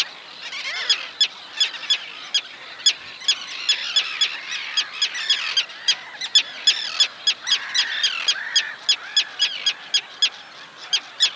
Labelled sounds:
Common Tern (Sterna hirundo)